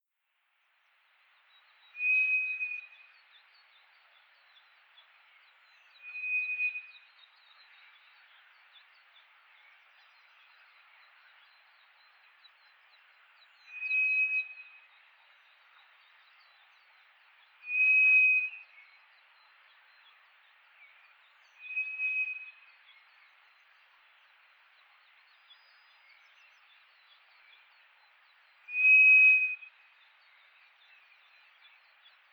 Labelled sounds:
White's Thrush (Zoothera aurea)
- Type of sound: song
- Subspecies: aurea
- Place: Ili-Alatau national park, Almaty province, Kazakhstan
- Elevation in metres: 2400
- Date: 2011-05-16 05:00